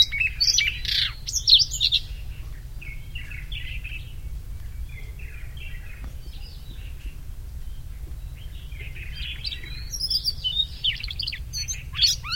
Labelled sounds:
Siberian Rubythroat (Calliope calliope)
- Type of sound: song